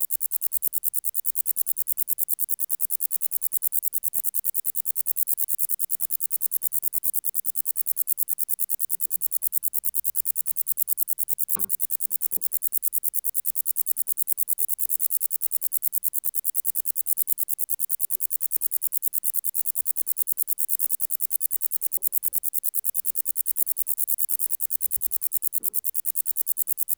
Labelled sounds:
Croatian Meadow Bush-cricket (Bicolorana kraussi)
- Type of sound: calling song